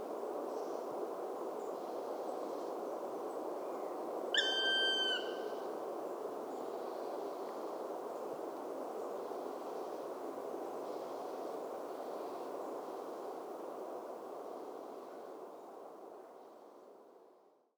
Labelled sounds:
Black Woodpecker (Dryocopus martius)